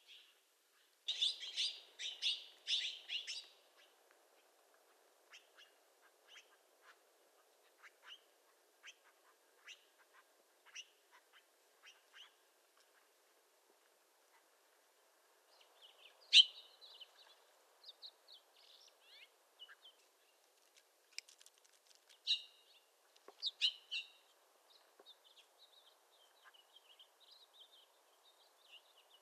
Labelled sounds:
Mexican Jay (Aphelocoma wollweberi)
- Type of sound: call